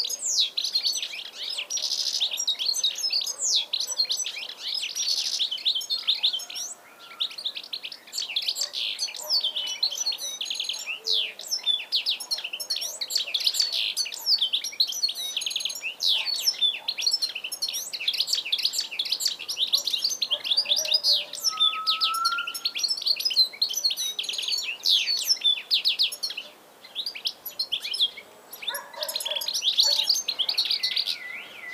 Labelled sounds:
European Goldfinch (Carduelis carduelis)
- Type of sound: song